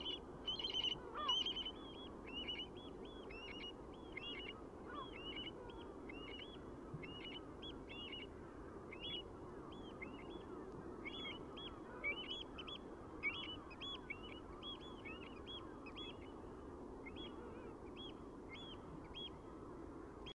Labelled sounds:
Eurasian Stone-curlew (Burhinus oedicnemus)
- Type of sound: call